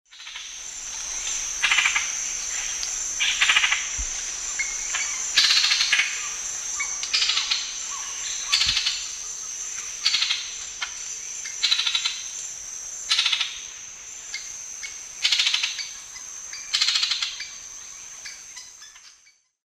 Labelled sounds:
Velvet-fronted Grackle (Lampropsar tanagrinus)
- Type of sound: alarm call
- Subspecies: tanagrinus
- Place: Sucumbíos: Imuyacocha (Lagartococha), Ecuador
- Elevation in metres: 190